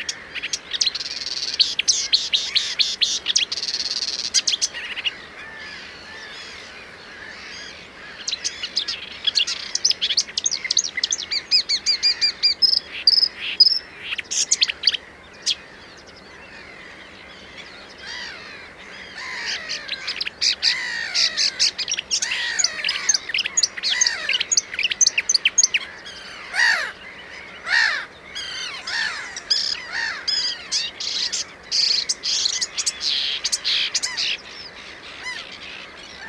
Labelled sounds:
Marsh Warbler (Acrocephalus palustris)
- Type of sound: song